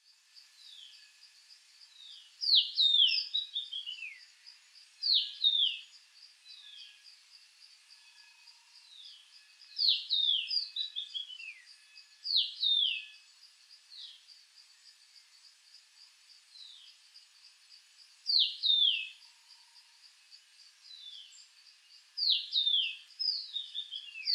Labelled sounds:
Buff-breasted Babbler (Pellorneum tickelli)
- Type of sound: song
- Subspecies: fulvum
- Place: Nahm Dong park, Ban Xiang, Luang Prabang, Laos
- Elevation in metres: 550
- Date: 2021-04-13 07:45